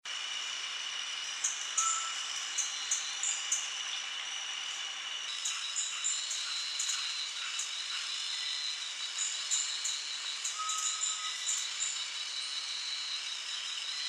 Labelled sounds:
Solitary Tinamou (Tinamus solitarius)
- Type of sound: song
- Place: Estação Ecológica de Murici, Murici, Alagoas, Brazil
- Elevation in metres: 550
- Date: 2019-02-25 3:51
- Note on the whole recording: DCB 754-1Ab, vocalizations emitted over 30 minutes, probably more than one individual sang